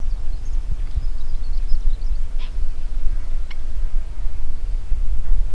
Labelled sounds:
White-tailed Tropicbird (Phaethon lepturus)
- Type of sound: call
- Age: adult
- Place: Mahatsaborimaika, Antsiranana Rural, Antsiranana Province, Madagascar
- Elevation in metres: 80
- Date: 2021-03-04 11:43